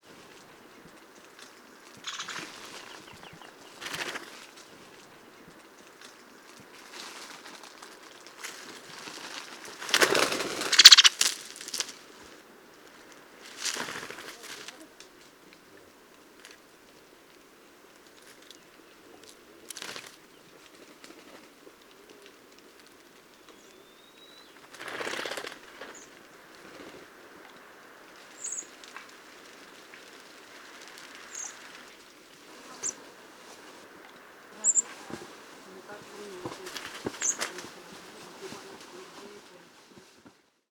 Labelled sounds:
Island Thrush (Turdus poliocephalus)
- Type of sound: call
- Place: Mount Kinabalu, Sabah, Borneo, Malaysia
- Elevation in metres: 3600
- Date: 2014-01-05 12:11